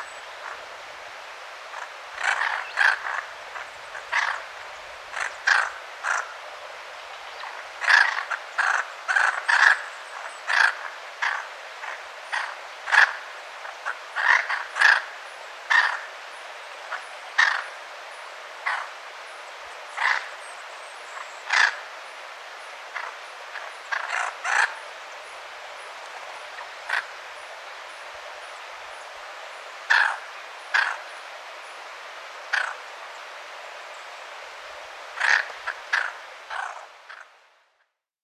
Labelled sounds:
Blue-banded Toucanet (Aulacorhynchus coeruleicinctis)
- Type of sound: song